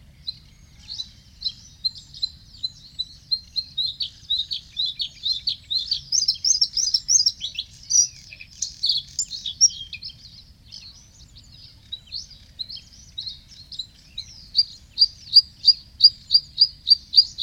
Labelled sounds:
Bluethroat (Luscinia svecica)
- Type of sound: song